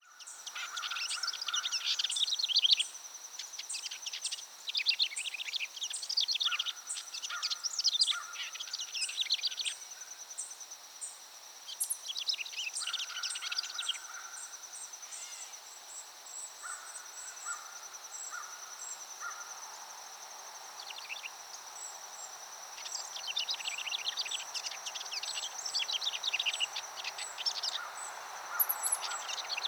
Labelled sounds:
House Wren (Troglodytes aedon)
- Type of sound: song
- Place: Ramsey Village, Lycoming, Pennsylvania, United States
- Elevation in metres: 180
- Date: 2013-08-25 05:30